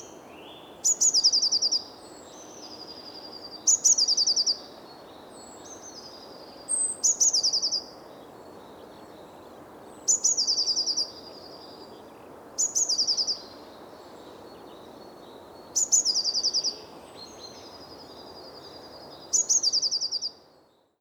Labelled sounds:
Eurasian Blue Tit (Cyanistes caeruleus)
- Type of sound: song